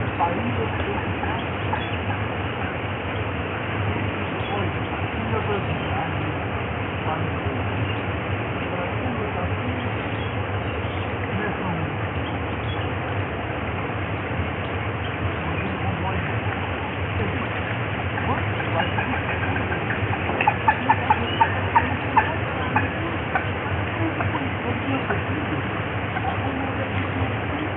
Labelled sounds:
Common Moorhen (Gallinula chloropus)
- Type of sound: alarm call, call, drumming
- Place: Santa Maria, Tavira, Faro, Portugal
- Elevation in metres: 10
- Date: 2018-12-07 11:47